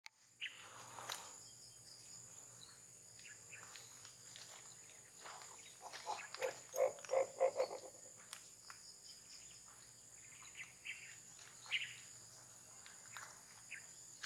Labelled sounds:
Dusky Eagle-Owl (Bubo coromandus)
- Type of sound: call
- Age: adult
- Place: Malim Nawar, Perak, Malaysia
- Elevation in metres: 30
- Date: 2021-12-22 18:00